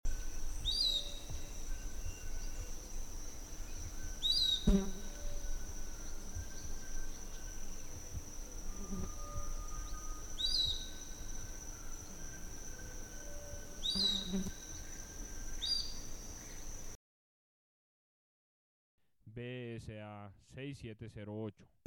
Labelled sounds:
Piratic Flycatcher (Legatus leucophaius)
- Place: PNN Chiribiquete, cunaré- Amú, Colombia
- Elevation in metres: 350
- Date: 2001-01-02